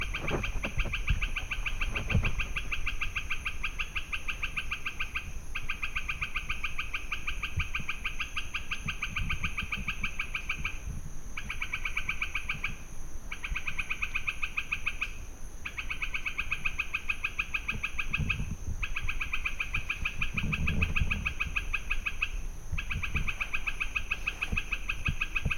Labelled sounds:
White-crowned Tapaculo (Scytalopus atratus)
- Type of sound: song
- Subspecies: atratus
- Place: Reserva Forestal El Zarza, Provincia de Zamora Chinchipe, Ecuador
- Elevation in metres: 1600
- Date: 2020-01-29 13:18